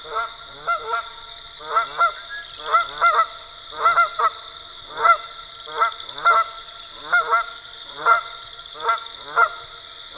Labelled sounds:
Canada Goose (Branta canadensis)
- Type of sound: call